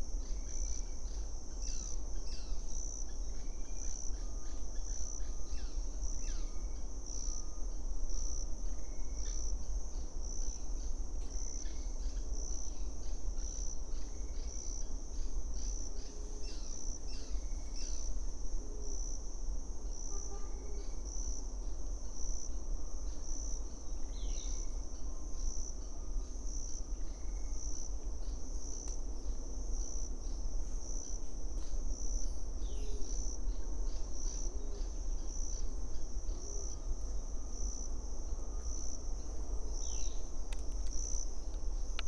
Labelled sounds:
Ochre-bellied Flycatcher (Mionectes oleagineus)
- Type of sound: song